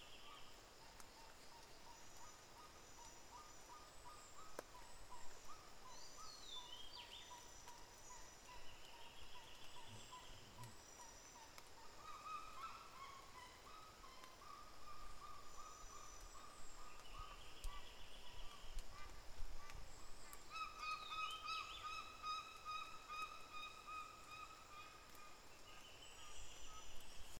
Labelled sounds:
Crested Guan (Penelope purpurascens)
- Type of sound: call